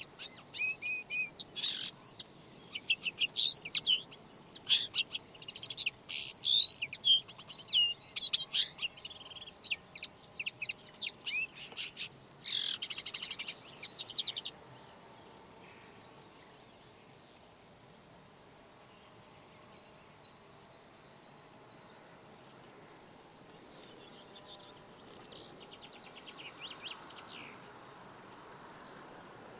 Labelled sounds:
Red-backed Shrike (Lanius collurio)